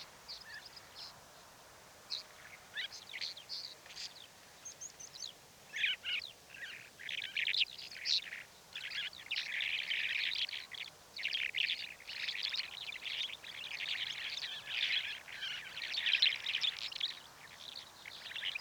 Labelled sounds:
Calandra Lark (Melanocorypha calandra)